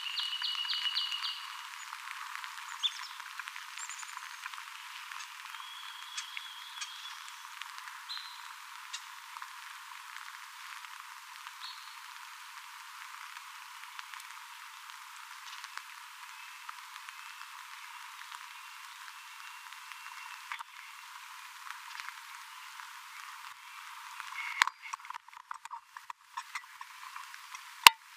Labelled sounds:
Hammond's Flycatcher (Empidonax hammondii)
- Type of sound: call